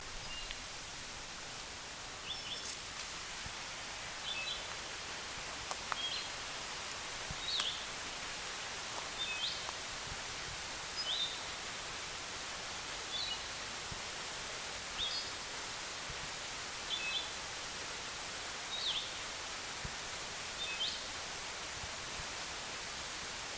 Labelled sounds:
Andean Solitaire (Myadestes ralloides)
- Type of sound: song
- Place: Reserva La Romera, Sabaneta, Antioquia, Colombia
- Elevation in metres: 1900
- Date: 2014-02-23 08:36